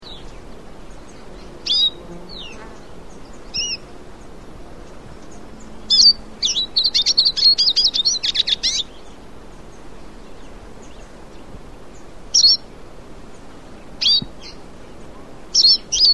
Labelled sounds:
Yellow-bellied Siskin (Spinus xanthogastrus)
- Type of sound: call, song
- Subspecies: stejnegeri
- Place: Along road down to the Río Khatu; near Inquisivi, La Paz, Bolivia
- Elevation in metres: 2050
- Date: 1994-02-01 10:00
- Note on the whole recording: A male. Perched above me on top of a tree. At the end it flew away